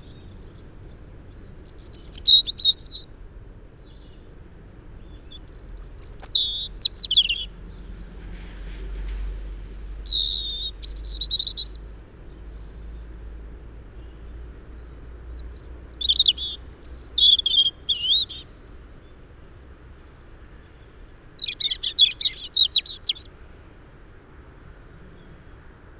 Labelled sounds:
European Robin (Erithacus rubecula)
- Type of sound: song